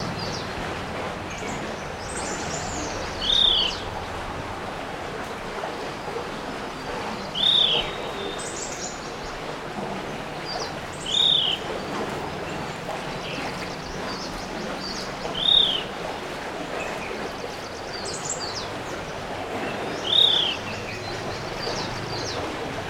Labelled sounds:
Chestnut-bellied Nuthatch (Sitta cinnamoventris)
- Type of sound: call, song
- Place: Kheri Mansingh, Dehradun, Uttarakhand, India
- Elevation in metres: 800
- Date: 2019-04-15 09:00